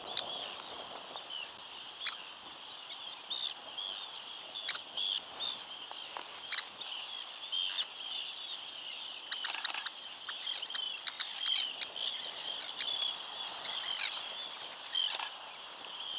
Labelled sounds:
Red-necked Phalarope (Phalaropus lobatus)
- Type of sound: call, flight call
- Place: Rif, Iceland
- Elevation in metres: 10
- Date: 2018-07-17 18:00